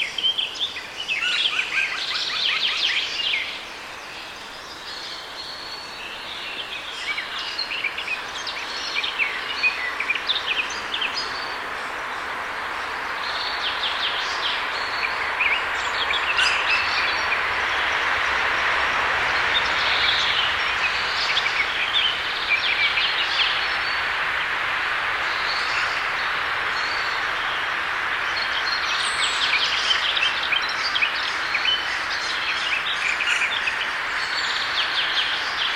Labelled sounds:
Black Woodpecker (Dryocopus martius)
- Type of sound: song